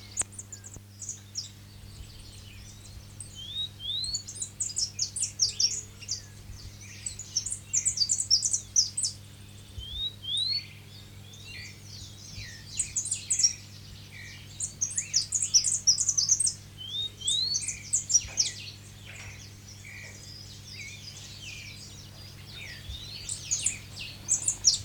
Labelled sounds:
Saffron Finch (Sicalis flaveola)
- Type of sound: song